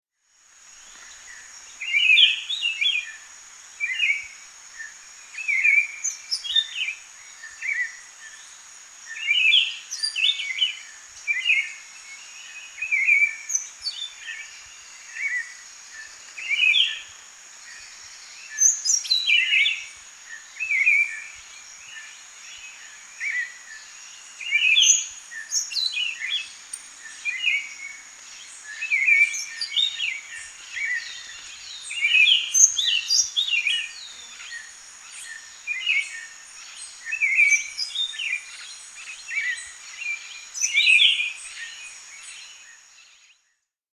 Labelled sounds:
Buff-throated Saltator (Saltator maximus)
- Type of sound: song
- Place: Río Claro, Doradal, Antioquia, Colombia
- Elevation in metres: 1500
- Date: 2011-02-04 08:30